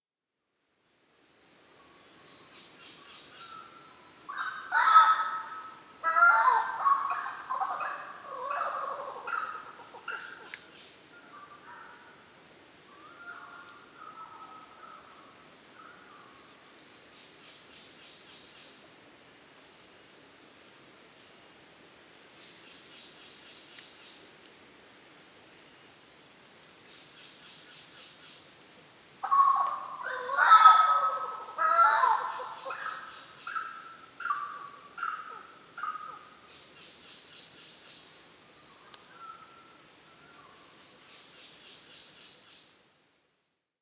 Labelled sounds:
Orange-footed Scrubfowl (Megapodius reinwardt)
- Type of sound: song
- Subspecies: yorki
- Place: Cook's Hut Camping Area, Iron Range National Park, Queensland, Australia
- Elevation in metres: 40
- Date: 2018-08-29 02:00